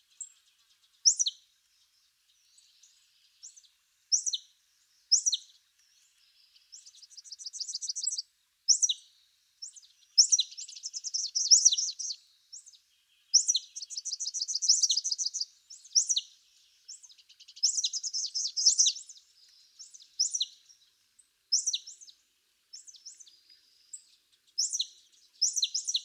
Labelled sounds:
Bridled Sparrow (Peucaea mystacalis)
- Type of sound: call